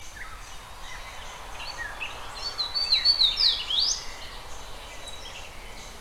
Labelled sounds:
Fan-tailed Warbler (Basileuterus lachrymosus)
- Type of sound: song
- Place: El Jacal de San Antonio area, Colima, Mexico
- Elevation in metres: 1000
- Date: 2002-03-27 09:00